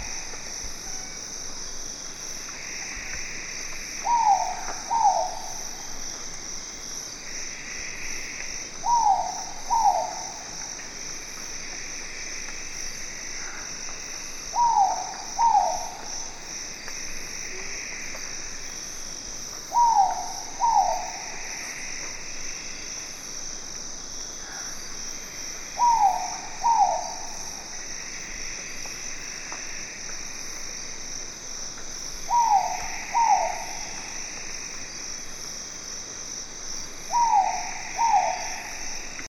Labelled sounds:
Papuan Boobook (Ninox theomacha)
- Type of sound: song